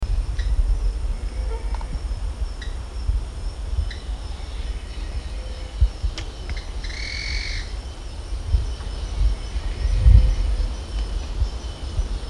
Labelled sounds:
Helmeted Pygmy Tyrant (Lophotriccus galeatus)
- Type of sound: call, song
- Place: Mato Grosso; Rio Cristalino, near Cristalino Jungle Lodge, from the tower, Brazil
- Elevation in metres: 240
- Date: 1996-11-12 10:00